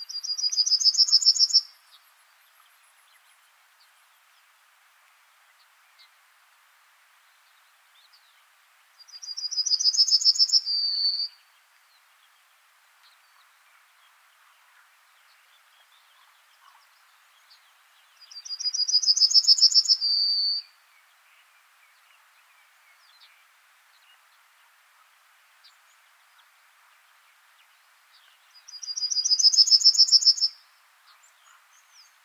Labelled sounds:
Yellowhammer (Emberiza citrinella)
- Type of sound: song